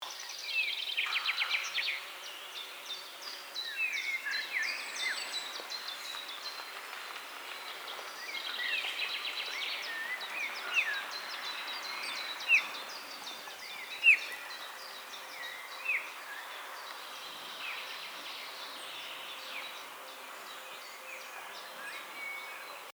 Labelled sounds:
Eurasian Bullfinch (Pyrrhula pyrrhula)
- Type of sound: call, flight call
- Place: Naturpark Stromberg-Heuchelberg, Baden-Württemberg, Germany
- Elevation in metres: 400
- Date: 2015-05-19